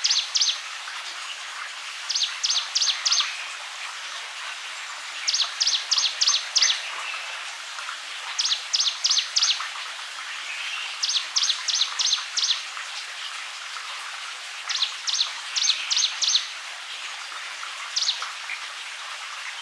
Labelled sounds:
Rufescent Prinia (Prinia rufescens)